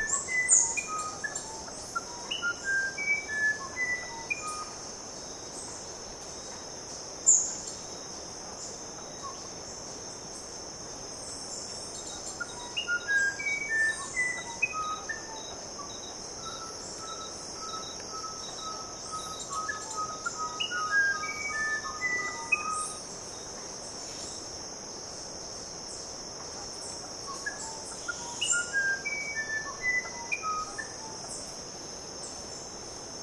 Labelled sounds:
Musician Wren (Cyphorhinus arada)
- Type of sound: song